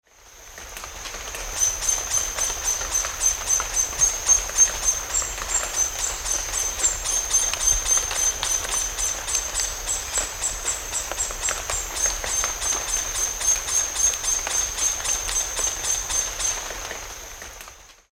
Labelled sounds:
Crimson-bellied Woodpecker (Campephilus haematogaster)
- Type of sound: call
- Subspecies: splendens
- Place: Esmeraldas: Palma Real, Río Santiago, Ecuador
- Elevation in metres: 120